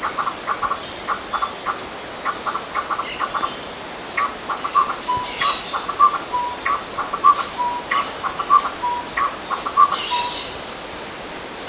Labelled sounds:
Song Wren (Cyphorhinus phaeocephalus)
- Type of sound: song